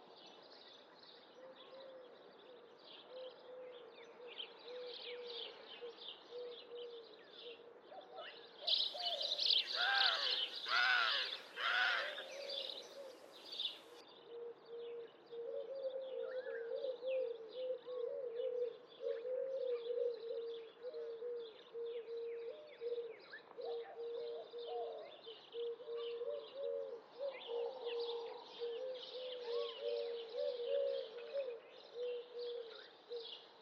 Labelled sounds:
Eurasian Collared Dove (Streptopelia decaocto)